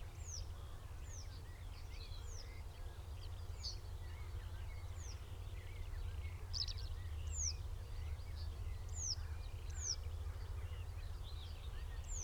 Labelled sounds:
Western Yellow Wagtail (Motacilla flava)